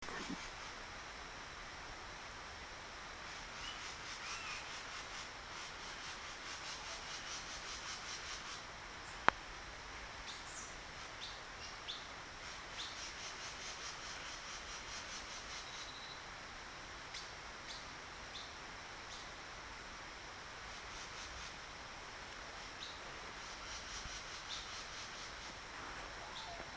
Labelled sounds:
Red-throated Ant Tanager (Habia fuscicauda)
- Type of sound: call
- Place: Hacienda Montecristo, Departamento de Copán, Honduras
- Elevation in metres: 1000
- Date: 2017-06-12 08:30